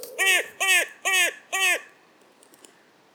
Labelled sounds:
Hooded Crow (Corvus cornix)
- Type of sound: call
- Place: Berlin-Kreuzberg, Mariannenplatz, Germany
- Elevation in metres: 40
- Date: 2023-06-16 05:58